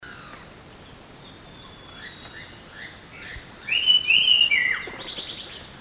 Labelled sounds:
Sikkim Wedge-billed Babbler (Stachyris humei)
- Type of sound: call
- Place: Bompu Camp, Eaglenest, Arunachal Pradesh, India
- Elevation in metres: 1900
- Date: 2017-05-05 11:00